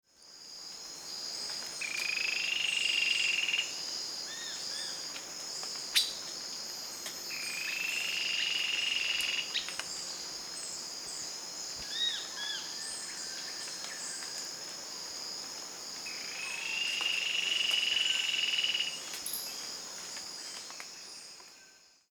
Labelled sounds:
Guianan Streaked Antwren (Myrmotherula surinamensis)
- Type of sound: song
- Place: Régina, French Guiana
- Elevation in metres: 60
- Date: 2010-09-14